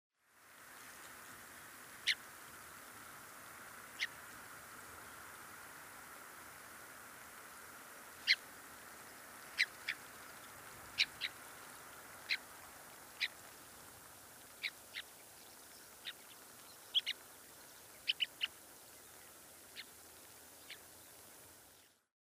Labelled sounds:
Black Rosy Finch (Leucosticte atrata)
- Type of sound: call, flight call
- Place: Beartooth Pass area, Carbon County, Montana, United States
- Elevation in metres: 3100
- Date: 2015-06-03 10:17
- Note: single bird on ground at close range and then in flight alpine tundra